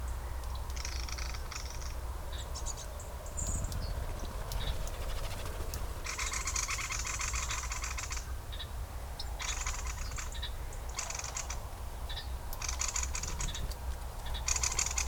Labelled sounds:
Mistle Thrush (Turdus viscivorus)
- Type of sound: call
- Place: Ryedale District (near Helperthorpe), North Yorkshire, England, United Kingdom
- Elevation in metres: 80
- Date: 2014-10-29 06:54
- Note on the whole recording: Mistle thrush call ... not filtered ... open lavalier mics fixed to bush ... birds protecting 'their tree' against all comers